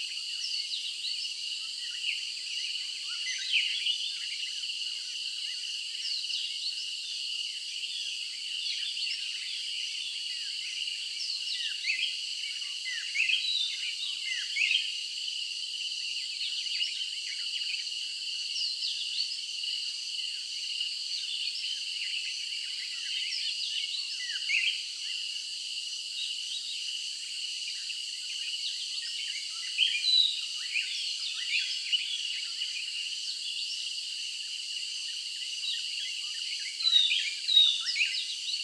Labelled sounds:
Ashy Flycatcher (Muscicapa caerulescens)
- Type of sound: song
- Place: Popa Falls, Namibia
- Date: 2016-11-18 5:15